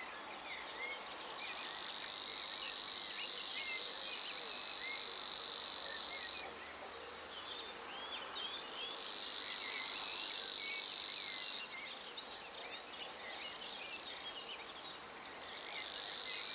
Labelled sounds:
Savi's Warbler (Locustella luscinioides)